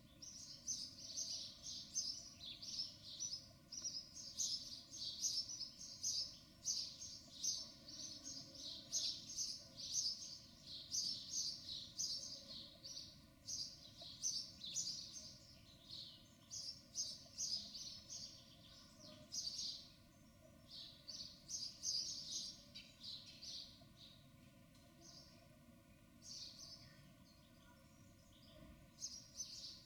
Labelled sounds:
House Sparrow (Passer domesticus)